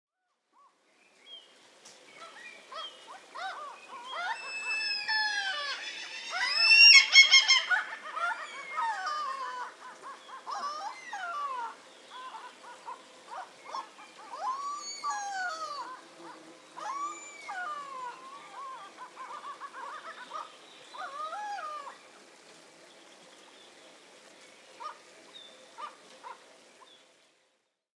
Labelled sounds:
Common Gull (Larus canus)
- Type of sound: call
- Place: Ludvika Municipality, Dalarna County, Sweden
- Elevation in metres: 320
- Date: 2022-05-26 03:00